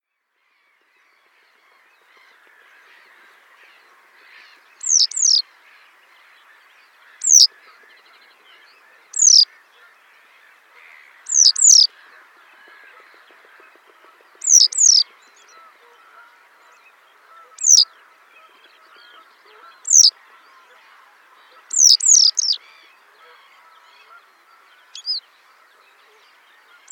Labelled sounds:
Western Yellow Wagtail (Motacilla flava)
- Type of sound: call, song
- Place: Hjälstaviken, Sweden
- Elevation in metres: 15
- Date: 2021-05-02 10:30